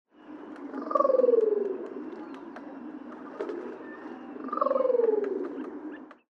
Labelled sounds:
Mourning Collared Dove (Streptopelia decipiens)